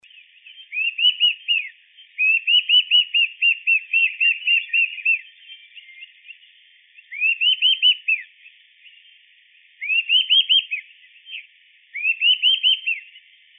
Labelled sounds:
Sibilant Sirystes (Sirystes sibilator)
- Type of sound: song
- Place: Alto Ribeira State Park (PETAR), São Paulo State, Brazil
- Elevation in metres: 550
- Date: 2012-11-07 07:30